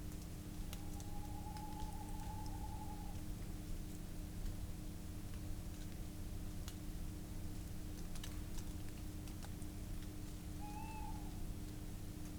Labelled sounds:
Tawny Owl (Strix aluco)
- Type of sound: call